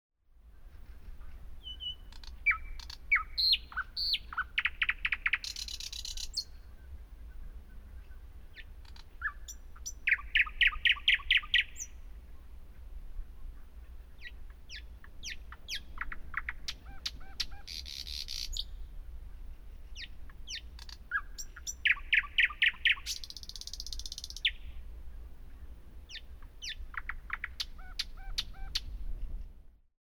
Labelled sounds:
Thrush Nightingale (Luscinia luscinia)
- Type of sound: song
- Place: Matsalu, Lihula Parish, Lääne maakond, Estonia
- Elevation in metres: 10
- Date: 2017-05-12 22:00
- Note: Editing: some wind-caused popping sounds were replaced in the low frequencies and a 1-second fade-in and out was added, no further modifications. Habitat: some bushes along a ditch bordering a farmyard surrounded by pastures